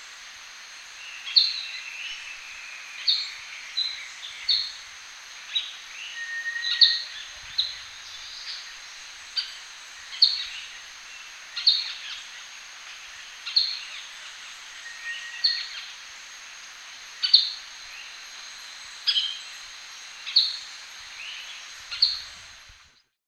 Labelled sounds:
Streaked Flycatcher (Myiodynastes maculatus)
- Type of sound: call